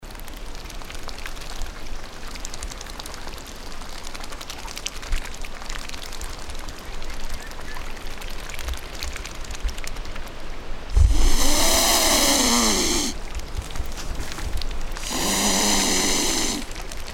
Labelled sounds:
Mute Swan (Cygnus olor)
- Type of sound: call
- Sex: female, male
- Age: juvenile
- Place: Drzesno Lake, Mazowieckie Voivodeship, Poland
- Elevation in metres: 70
- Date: 2014-08-25 13:00
- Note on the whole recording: habitat: lake behaviour: 8 juvenile birds foraging near the lake edge, adults alarmed by my presence